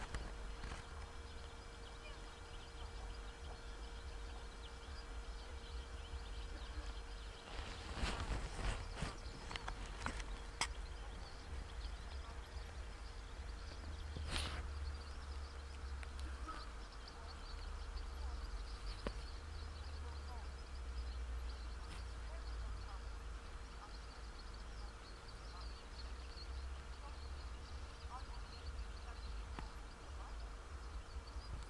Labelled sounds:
European Goldfinch (Carduelis carduelis)
- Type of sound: call
- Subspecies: carduelis
- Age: adult
- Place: Gmina Kęty (near Kęty), Powiat oświęcimski, Małopolskie, Poland
- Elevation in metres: 280
- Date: 2022-01-23 14:50
- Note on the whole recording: big group on a tree